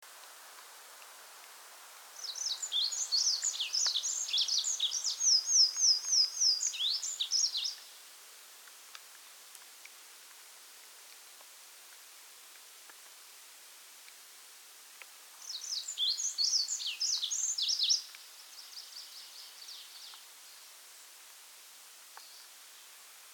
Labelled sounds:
Olive-backed Pipit (Anthus hodgsoni)
- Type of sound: song
- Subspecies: yunnanensis
- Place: Ongudaysky District, Altay, Russian Federation
- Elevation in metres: 2000
- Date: 2013-06-29